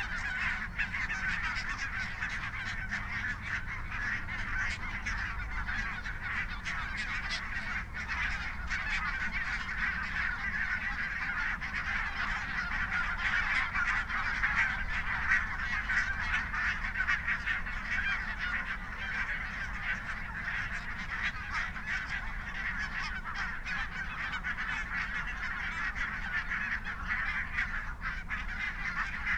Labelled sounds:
Barnacle Goose (Branta leucopsis)